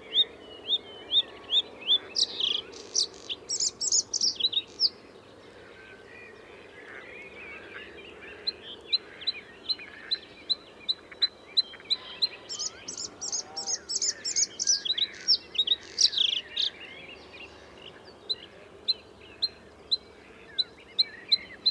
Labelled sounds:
Bluethroat (Luscinia svecica)
- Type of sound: song